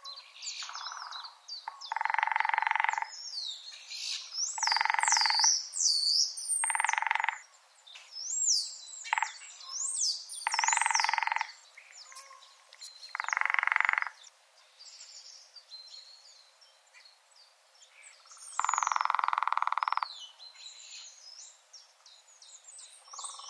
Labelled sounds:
Lesser Spotted Woodpecker (Dryobates minor)
- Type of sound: drumming